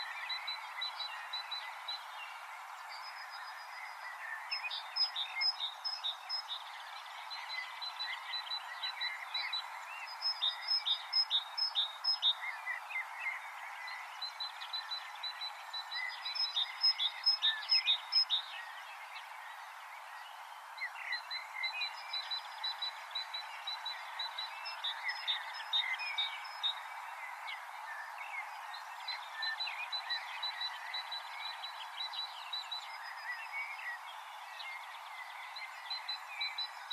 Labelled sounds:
Great Tit (Parus major)
- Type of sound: song